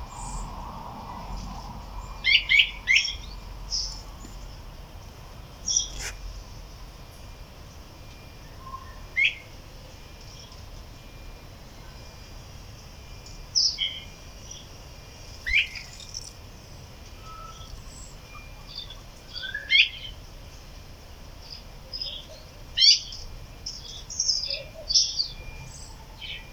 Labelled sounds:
Grey-backed Camaroptera (Camaroptera brevicaudata)
- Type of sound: call